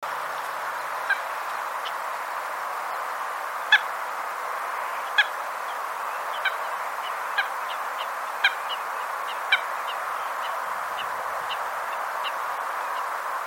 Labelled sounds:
Common Moorhen (Gallinula chloropus)
- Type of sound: call
- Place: Thames Path, Rainham, Essex, United Kingdom
- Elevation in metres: 5
- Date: 2009-02-13 18:00